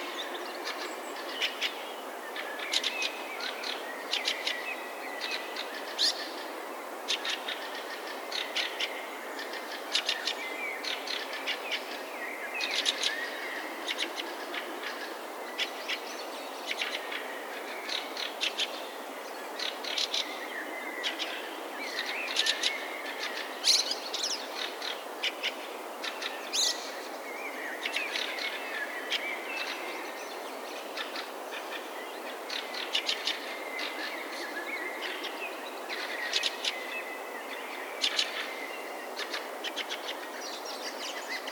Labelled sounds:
Fieldfare (Turdus pilaris)